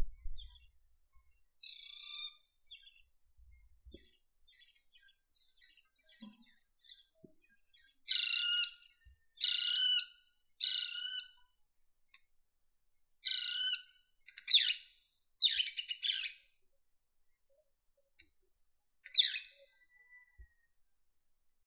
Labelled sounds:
Boat-billed Flycatcher (Megarynchus pitangua)